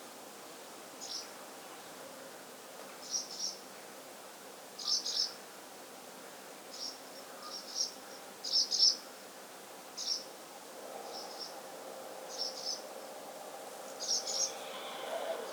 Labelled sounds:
Barn Swallow (Hirundo rustica)
- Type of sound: call, flight call
- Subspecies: rustica
- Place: Knott End-on-Sea, Fylde, Lancashire, England, United Kingdom
- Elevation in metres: 0
- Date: 2020-08-15 07:16